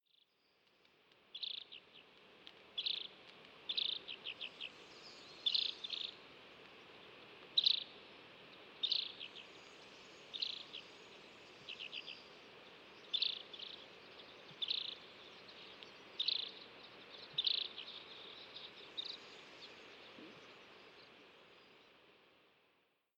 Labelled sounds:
Alpine Accentor (Prunella collaris)
- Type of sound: call, flight call
- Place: Priorat (near Cornudella de Montsant), Tarragona, Catalunya, Spain
- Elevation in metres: 750
- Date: 2020-01-12 10:00